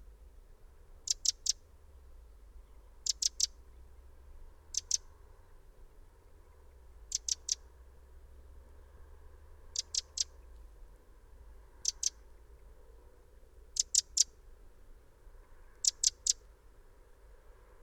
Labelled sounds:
Eurasian Wren (Troglodytes troglodytes)
- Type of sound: call